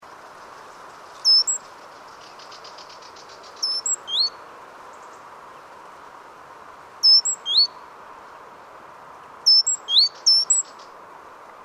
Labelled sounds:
Great Tit (Parus major)
- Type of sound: song
- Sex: male
- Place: Collbató, Baix Llobregat, Catalunya, Spain
- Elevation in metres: 400
- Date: 2016-01-30 12:22
- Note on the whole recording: same as XC301899